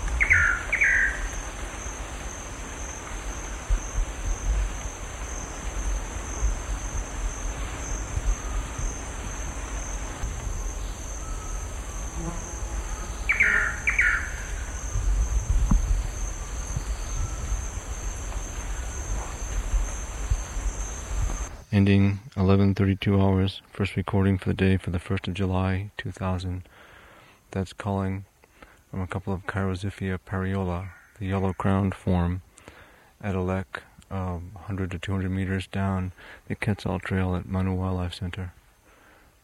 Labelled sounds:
Blue-backed Manakin (Chiroxiphia pareola)
- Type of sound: song